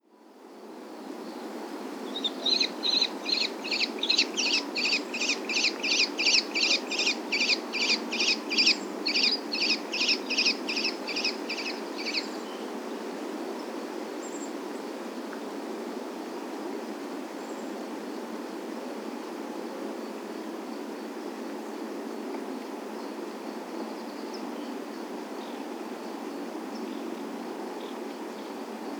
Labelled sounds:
American Kestrel (Falco sparverius)
- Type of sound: begging call, hatchling or nestling
- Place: Atascadero, de Anza Trail, San Luis Obispo County, California, United States
- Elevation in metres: 260
- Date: 2020-06-01 18:08